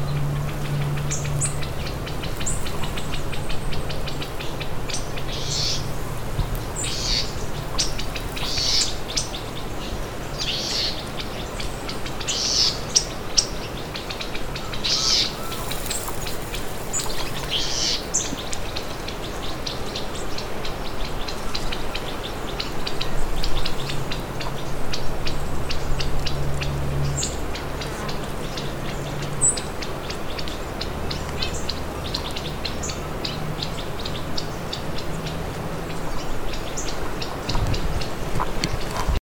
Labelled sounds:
Bewick's Wren (Thryomanes bewickii)